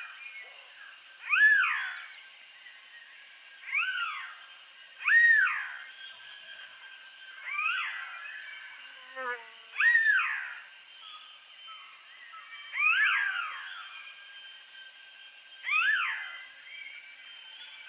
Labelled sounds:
Banded Broadbill (Eurylaimus javanicus)